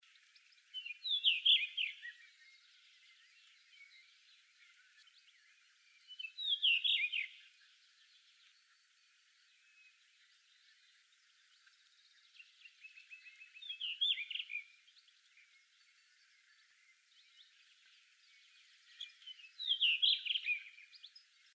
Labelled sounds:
Blue Rock Thrush (Monticola solitarius)
- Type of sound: song
- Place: Monfrague, Spain
- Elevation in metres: 262
- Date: 2012-04-28 15:00